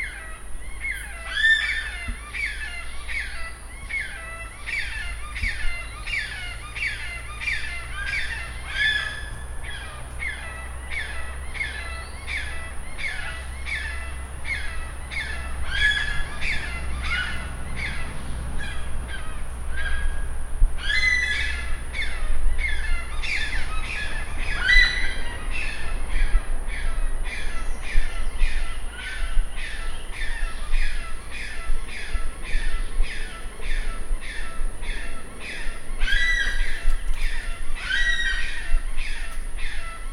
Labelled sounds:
Tickell's Brown Hornbill (Anorrhinus tickelli)
- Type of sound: call